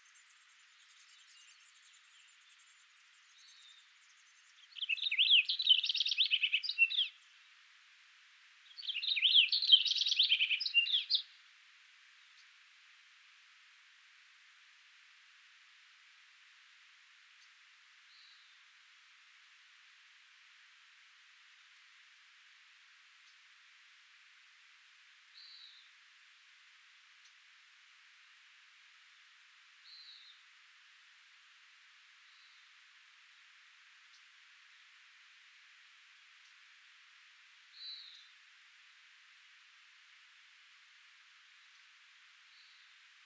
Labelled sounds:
Cassin's Finch (Haemorhous cassinii)
- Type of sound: song